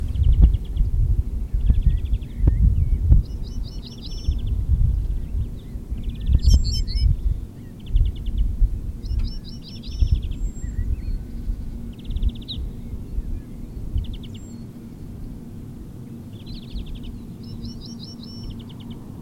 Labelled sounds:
Cretzschmar's Bunting (Emberiza caesia)
- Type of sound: call, song
- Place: Foça, Izmir, Turkey
- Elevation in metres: 340
- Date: 2013-04-14 09:00